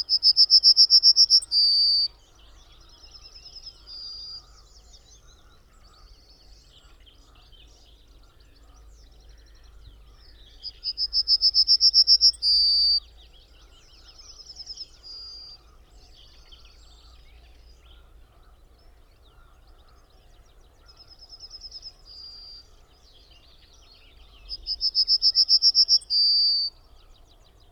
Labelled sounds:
Yellowhammer (Emberiza citrinella)
- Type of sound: song